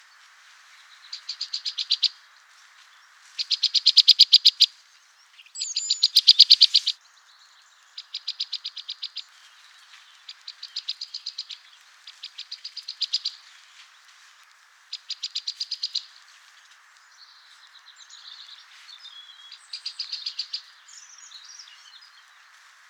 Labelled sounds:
Great Spotted Woodpecker (Dendrocopos major)
- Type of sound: rapid series, song
- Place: Forêt Domaniale des Trois Pignons (near Arbonne-la-Forêt), Seine-et-Marne, Île-de-France, France
- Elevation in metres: 70
- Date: 2020-02-22 07:30